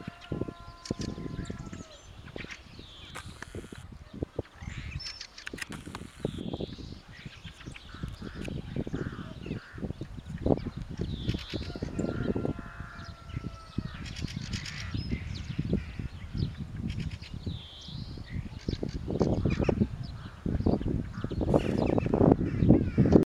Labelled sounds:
Fieldfare (Turdus pilaris)
- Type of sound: call